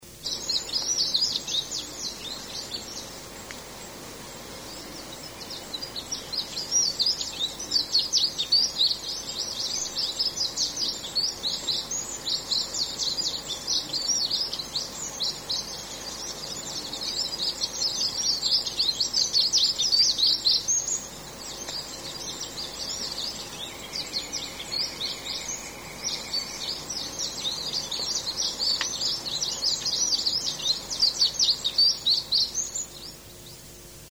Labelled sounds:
Citrine Warbler (Myiothlypis luteoviridis)
- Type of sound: song
- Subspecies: striaticeps
- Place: Huánuco: Carpish Tunnel, Peru
- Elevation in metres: 2760
- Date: 1983-08-05